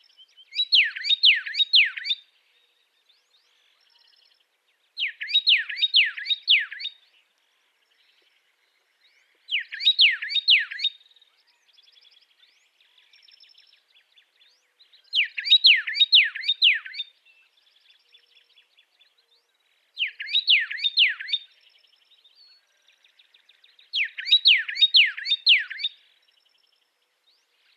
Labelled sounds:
Pyrrhuloxia (Cardinalis sinuatus)
- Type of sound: song